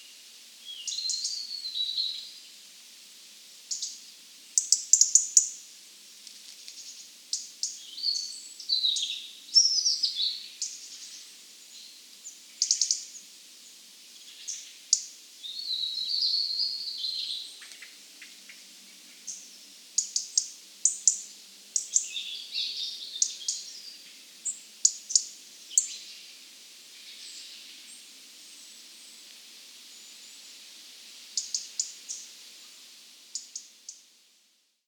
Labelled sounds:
European Robin (Erithacus rubecula)